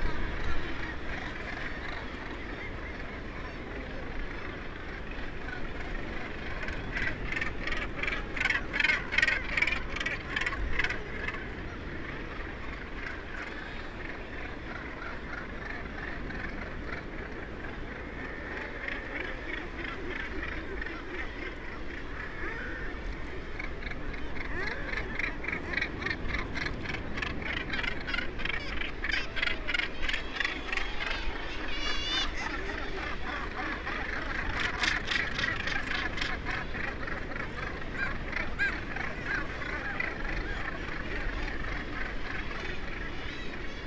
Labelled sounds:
Northern Gannet (Morus bassanus)